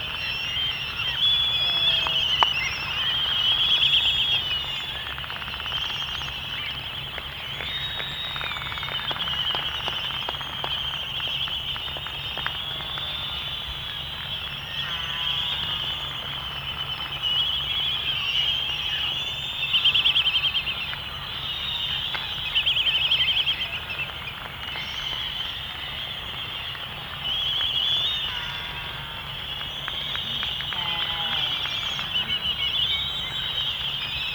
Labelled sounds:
Laysan Albatross (Phoebastria immutabilis)